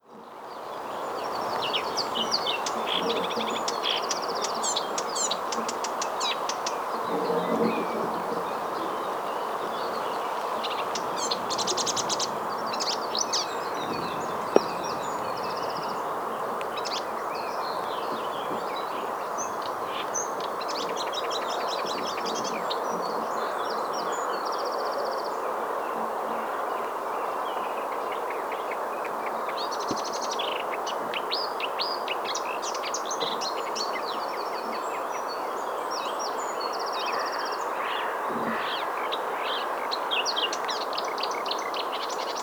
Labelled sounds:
Marsh Warbler (Acrocephalus palustris)
- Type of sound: song
- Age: adult
- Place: Asse, Vlaams-Brabant, Vlaanderen, Belgium
- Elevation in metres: 50
- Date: 2021-06-12 09:30
- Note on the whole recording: Editing: amplify + 15db